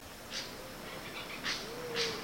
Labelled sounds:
White-tailed Monarch (Symposiachrus leucurus)
- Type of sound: call
- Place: Kai Besar, Indonesia
- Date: 1998-03-24
- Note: Previously published on AVoCet as AV5305. Certainty: 100%. ID determined by: seen. GPS: Estimate from Google Earth. Habitat: forest